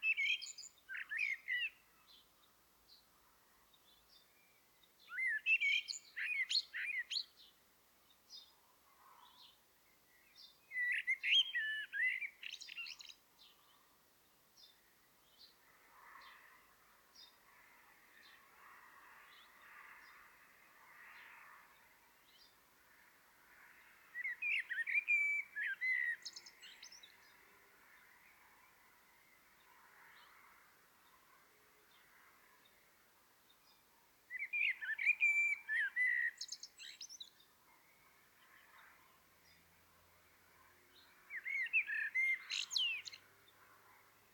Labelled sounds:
Common Blackbird (Turdus merula)
- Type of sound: song